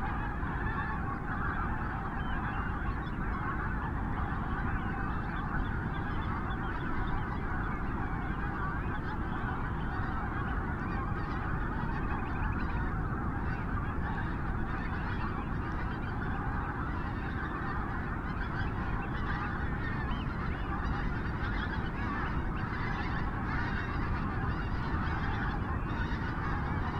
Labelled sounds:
Pink-footed Goose (Anser brachyrhynchus)